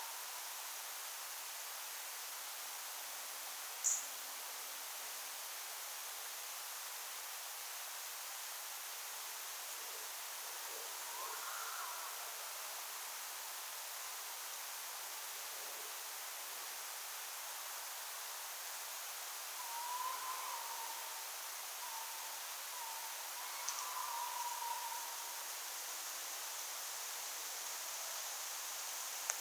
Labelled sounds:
Tawny Owl (Strix aluco)
- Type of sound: duet